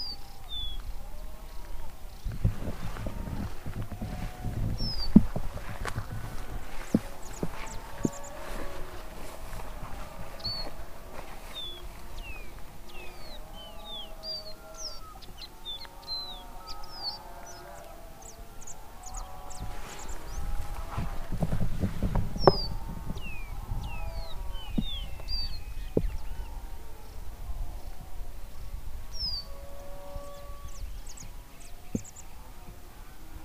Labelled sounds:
Tawny-bellied Seedeater (Sporophila hypoxantha)
- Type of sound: song